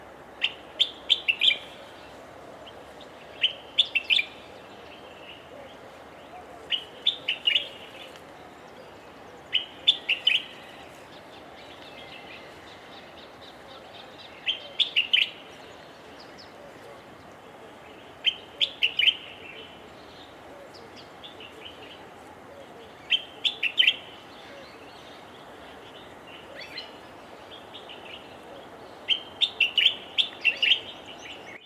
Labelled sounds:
Common Bulbul (Pycnonotus barbatus)
- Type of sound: song
- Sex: male
- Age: adult
- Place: Serrekunda, Kanifing Municipal Council, Kanifing, Gambia
- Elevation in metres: 0
- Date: 2023-02-12 10:00
- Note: HP filter 500Hz, -6dB, background noise of the ocean